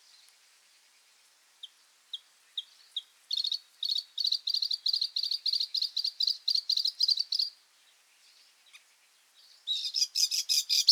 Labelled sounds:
Bluethroat (Luscinia svecica)
- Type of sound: song